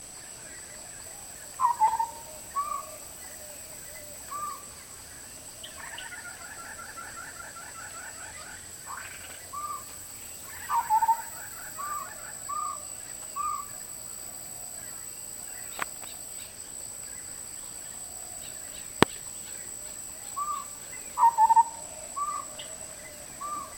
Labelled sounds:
Large Scimitar Babbler (Erythrogenys hypoleucos)
- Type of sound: call
- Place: Bazarghat F.V., Karimganj, Assam, India
- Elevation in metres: 50
- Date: 2015-08-23 07:30
- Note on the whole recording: Heard from undergrowth along sides of forested track with other species in the background